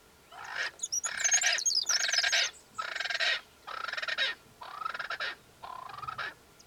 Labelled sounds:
Yellow-necked Spurfowl (Pternistis leucoscepus)
- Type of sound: call
- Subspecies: infuscatus
- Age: adult
- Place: Near Oryx Airstrip, Samburu National Reserve, Samburu County, Kenya
- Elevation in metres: 850
- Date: 2018-04-08 09:21
- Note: Bird calling in dry savannah. Recording extracted from camera video, not otherwise edited